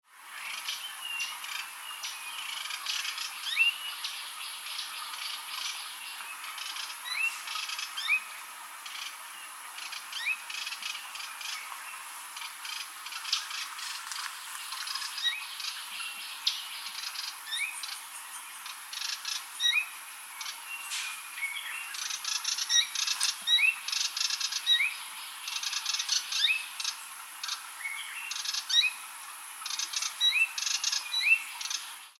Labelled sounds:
Iringa Akalat (Sheppardia lowei)
- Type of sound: call
- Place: Ndundulu, Udzungwa Mts, Iringa Region, Tanzania
- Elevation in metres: 1900
- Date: 2011-10-28 17:29
- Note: One (or two?) individual calling from thick undergrowth. Habitat: evergreen highland forest. See forum 4768